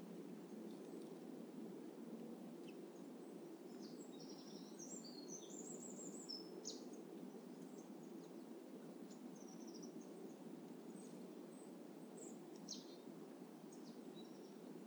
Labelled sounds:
Marsh Tit (Poecile palustris)
- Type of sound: call